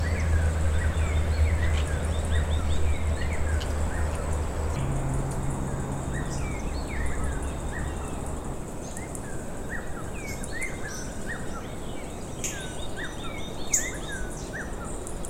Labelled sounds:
Rosy Thrush-tanager (Rhodinocichla rosea)
- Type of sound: song
- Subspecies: harterti
- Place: Tocaima, Cundinamarca, Colombia
- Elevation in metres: 400
- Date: 2018-06-10 08:17
- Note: Several tracks joined